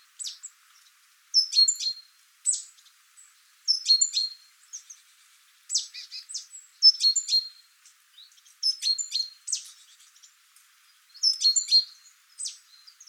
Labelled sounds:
Great Tit (Parus major)
- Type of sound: call